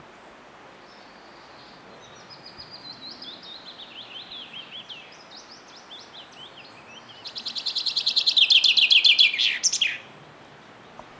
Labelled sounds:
Common Chaffinch (Fringilla coelebs)
- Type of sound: song